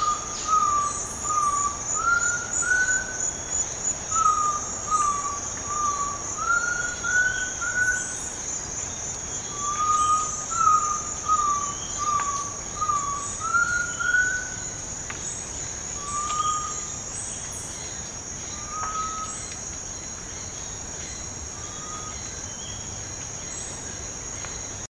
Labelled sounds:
Tawny-faced Quail (Rhynchortyx cinctus)